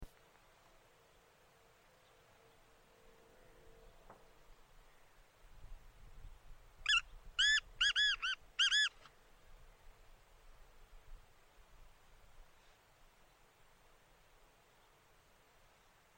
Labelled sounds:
Black Francolin (Francolinus francolinus)
- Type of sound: Song, and call, call, song
- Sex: male
- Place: Dromolaxia, Larnaca, Cyprus
- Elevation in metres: 50
- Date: 2018-06-24 08:00
- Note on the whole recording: I used in this record Philips VoiveTracer with Nikon ME-1 microphone with no filter after recording or edit on the sound . the area was open area and it is next to a salt lake, also the area is a plane passage point because the airport quite close to this area by 5 or 10 kilometre. bird was active with song even befor played sound, but after I play sound the bird come so close to me and start to playback . in that day the weather was sunny, Temperate around 30 Celsius with nice light wind